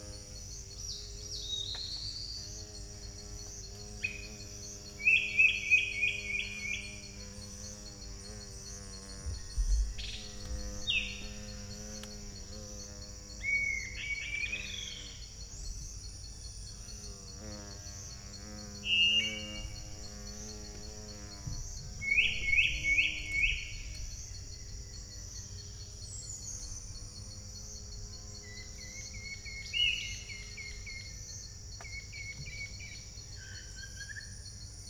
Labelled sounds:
Lawrence's Thrush (Turdus lawrencii)
- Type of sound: song